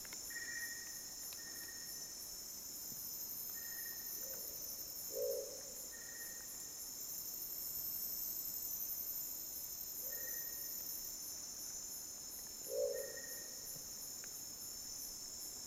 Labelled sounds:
Crested Owl (Lophostrix cristata)
- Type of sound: song
- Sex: female
- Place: Reserve Naturelle Regionale Tresor, Roura, French Guiana
- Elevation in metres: 240
- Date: 2012-09-08 05:44
- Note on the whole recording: Distance to mic. 20m. Presumed female and presumed same individual as XC114433, based on observations from previous evening